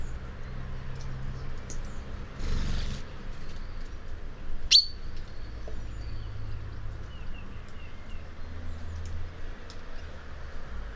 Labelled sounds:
Common Chaffinch (Fringilla coelebs)
- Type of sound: call
- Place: Ireland (near Cobh), Cork, County Cork, Ireland
- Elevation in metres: 30
- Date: 2021-01-31 9:00